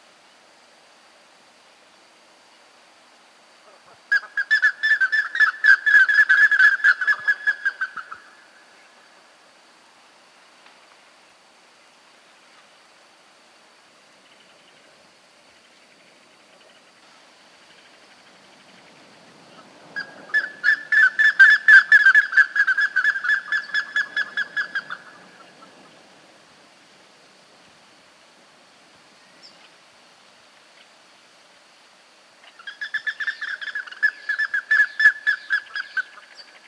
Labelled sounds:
Plumbeous Ibis (Theristicus caerulescens)
- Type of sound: duet